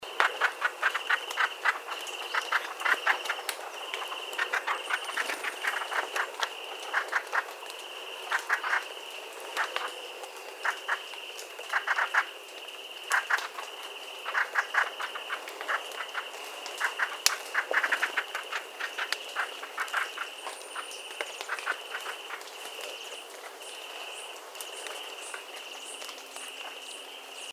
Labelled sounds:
Chestnut-breasted Wren (Cyphorhinus thoracicus)
- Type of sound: call
- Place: ECOAN Lodge, Abra Patricia, San Martin, Peru
- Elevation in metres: 2200
- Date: 2014-08-05 17:30
- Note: Natural chattered calls from three birds in response to my presence, on or very near ground in dense undergrowth in humid temperate forest on ridgetop